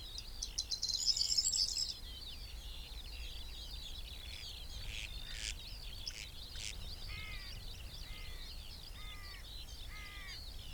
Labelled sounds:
Corn Bunting (Emberiza calandra)